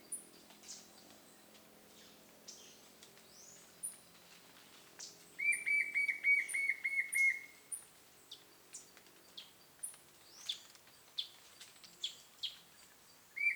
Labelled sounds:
White-shouldered Fire-eye (Pyriglena leucoptera)